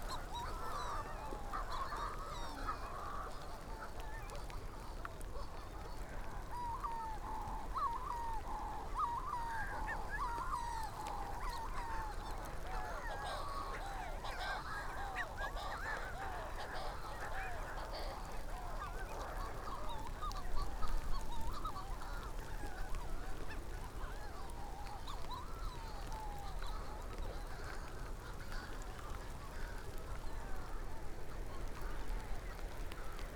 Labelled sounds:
Manx Shearwater (Puffinus puffinus)
- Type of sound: call